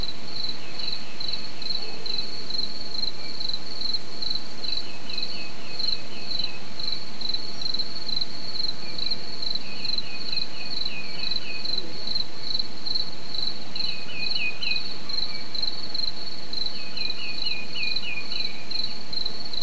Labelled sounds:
Common Greenshank (Tringa nebularia)
- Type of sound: nocturnal flight call
- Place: Beaumont-lès-Valence, Drôme, Auvergne-Rhône-Alpes, France
- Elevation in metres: 150
- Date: 2020-04-23 23:01